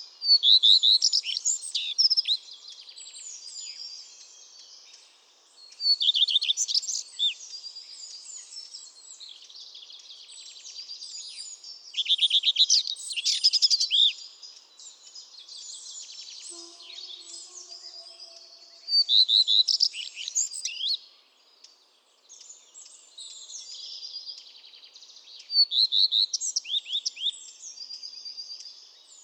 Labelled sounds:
Common Redstart (Phoenicurus phoenicurus)
- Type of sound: song